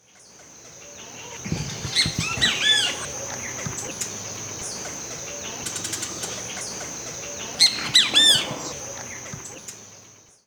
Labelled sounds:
Great Kiskadee (Pitangus sulphuratus)
- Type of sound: song
- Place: Victoria, Caldas, Colombia
- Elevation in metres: 850
- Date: 2022-07-03 06:47